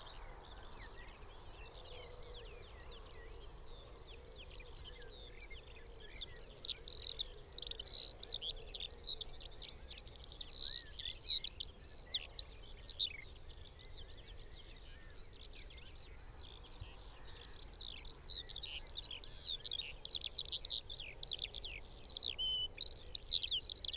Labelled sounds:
Eurasian Skylark (Alauda arvensis)
- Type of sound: song